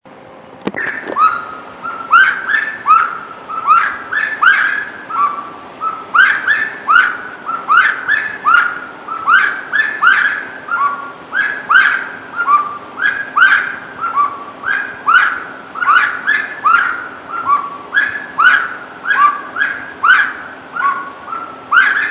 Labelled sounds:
Slaty-breasted Wood Rail (Aramides saracura)
- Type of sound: song
- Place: Tijuca National Park - RJ, Brazil
- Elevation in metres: 400
- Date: 2004-09-07 10:40